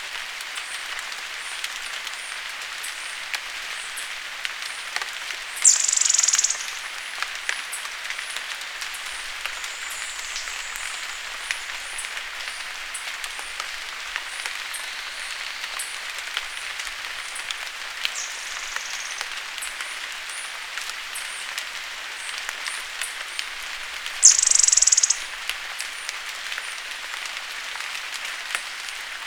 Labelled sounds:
Cinnamon Flycatcher (Pyrrhomyias cinnamomeus)
- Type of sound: song